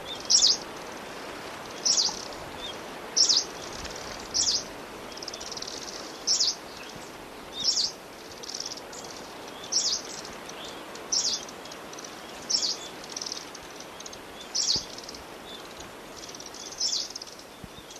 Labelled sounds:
Green Warbler (Phylloscopus nitidus)
- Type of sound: call
- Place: Khar Turan National Park (near Biyārjomand), Shahrud, Semnan, Iran
- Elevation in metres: 1100
- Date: 2019-05-01 07:00